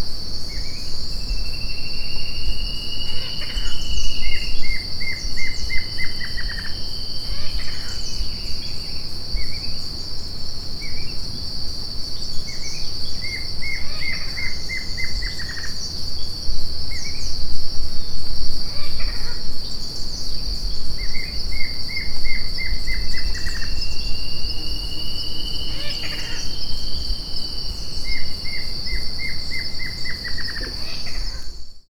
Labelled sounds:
Plain Antvireo (Dysithamnus mentalis)
- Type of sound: song